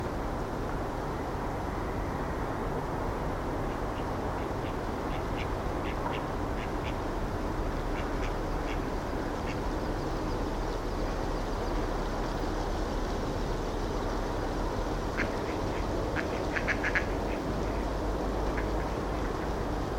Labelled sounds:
Mallard (Anas platyrhynchos)
- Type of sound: nocturnal flight call
- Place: Mouroux, Seine-et-Marne, Île-de-France, France
- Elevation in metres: 140
- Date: 2022-10-10 02:00